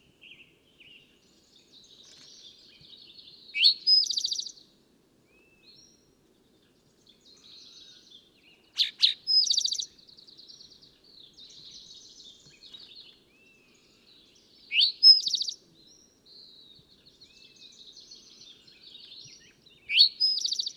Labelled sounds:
Spotted Towhee (Pipilo maculatus)
- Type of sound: song